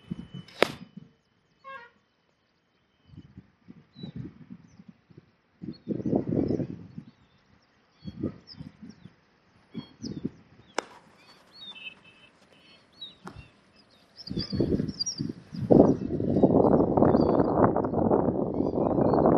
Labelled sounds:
River Tern (Sterna aurantia)
- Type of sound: call